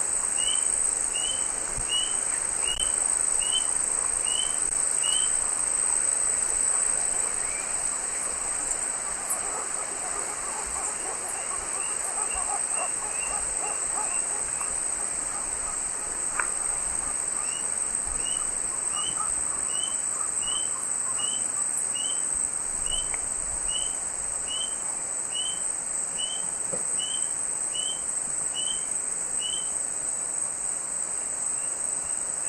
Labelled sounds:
Moluccan Cuckoo (Cacomantis aeruginosus)
- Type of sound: song